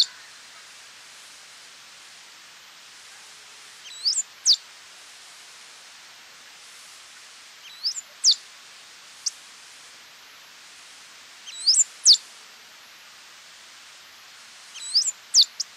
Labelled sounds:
Pampa Finch (Embernagra platensis)